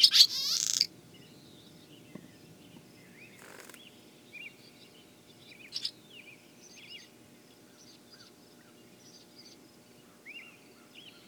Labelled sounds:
Barn Swallow (Hirundo rustica)